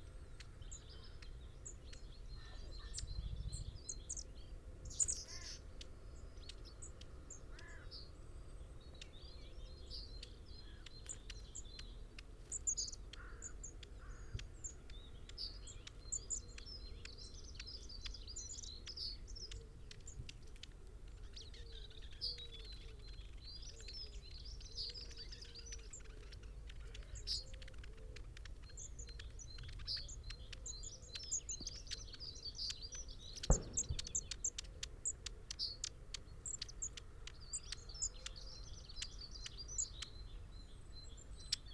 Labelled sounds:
Long-tailed Tit (Aegithalos caudatus)